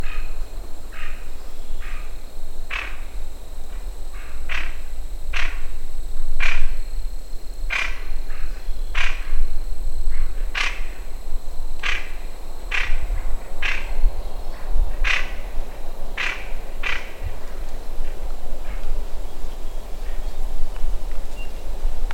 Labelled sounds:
Plain Chachalaca (Ortalis vetula)
- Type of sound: call, alternate call
- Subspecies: vetula
- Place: Lagos de Montebello, Chiapas, Mexico
- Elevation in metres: 1600
- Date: 2007-06-15 11:00